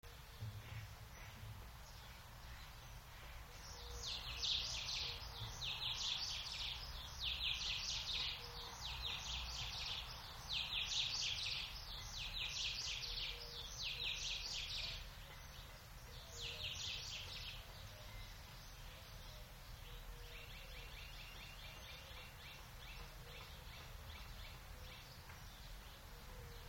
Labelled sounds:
House Bunting (Emberiza sahari)
- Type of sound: song
- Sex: male
- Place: oualidia, el jadida, marruecos, Morocco
- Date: 2017-06-21
- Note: Primer enfrentamiento del macho de la pareja que residía en la casa en la que unos amigos y yo nos alojamos unos días con un macho vecino. Los animales al principio se mostraban desconfiados pero al pasar el tiempo se fueron dejando ver y acercar más